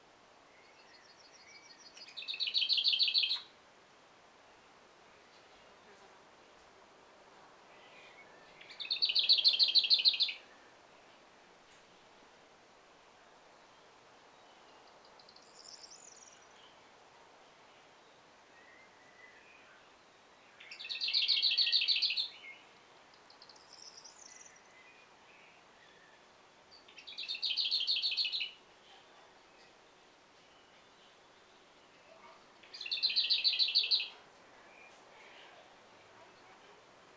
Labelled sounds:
Lesser Whitethroat (Curruca curruca)
- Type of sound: song
- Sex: male
- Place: Railway near Sadowa, Leszno, wielkopolskie, Poland
- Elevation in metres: 110
- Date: 2020-06-15 18:55
- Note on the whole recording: Comments: None. Recording modifications: Recorded using Olympus LS-P1. Habitat (inc. vegetation and level): Bird in a suburban garden. Singing from the top of a spruce in the garden. Behaviour: Singing while perched atop a tree. Sex (with ID cues): Male, as per Collins Bird Guide. Weather and other conditions: Cloudy afternoon. Comments on other birds: Yellowhammer and Corn Bunting singing throughout